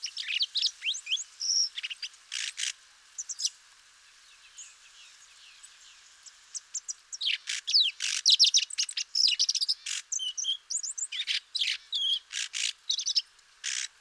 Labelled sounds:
Lark Sparrow (Chondestes grammacus)
- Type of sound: subsong